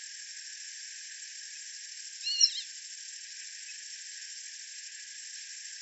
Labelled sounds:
Northern Lapwing (Vanellus vanellus)
- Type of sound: nocturnal flight call
- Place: Görlitz (near Bertsdorf-Hörnitz), Sachsen, Germany
- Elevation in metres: 340
- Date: 2023-08-15 22:07